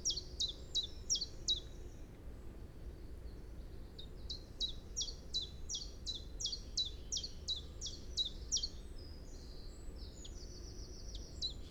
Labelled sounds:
Common Chiffchaff (Phylloscopus collybita)
- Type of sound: song